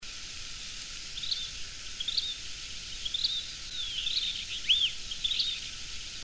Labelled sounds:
Scarlet Flycatcher (Pyrocephalus rubinus)
- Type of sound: song
- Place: Villa de Leyva, Boyaca, Colombia
- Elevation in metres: 2150
- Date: 2000-05-18